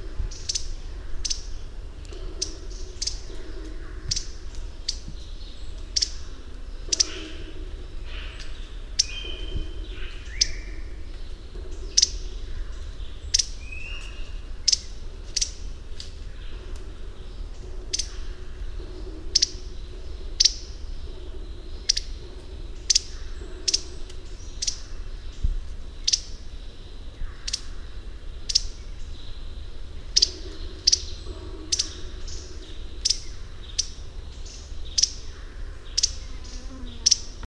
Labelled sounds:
Grey-bellied Tesia (Tesia cyaniventer)
- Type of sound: call